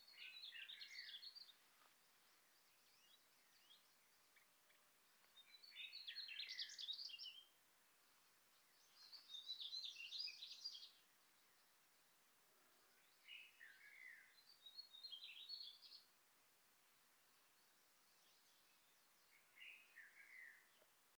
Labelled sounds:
Mugimaki Flycatcher (Ficedula mugimaki)
- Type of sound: subsong